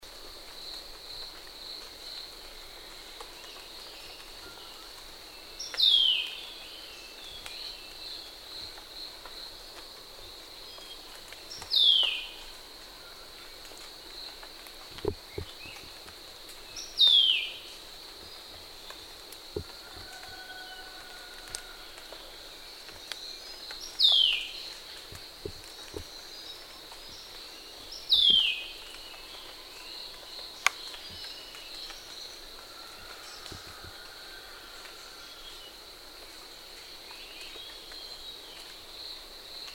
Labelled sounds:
Buff-breasted Babbler (Pellorneum tickelli)
- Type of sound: song
- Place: Longheng Village, Chongzuo, Guangxi, China
- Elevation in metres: 180
- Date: 2021-10-27 07:00